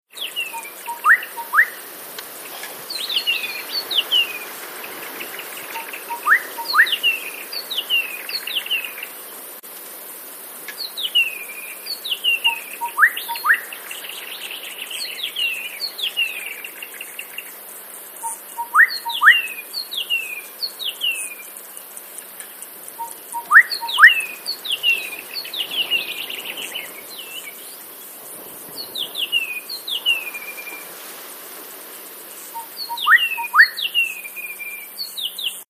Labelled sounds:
Gorgeous Bushshrike (Telophorus viridis)
- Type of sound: song
- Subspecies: quadricolor
- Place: Mkhuze, South Africa
- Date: 2007-01-03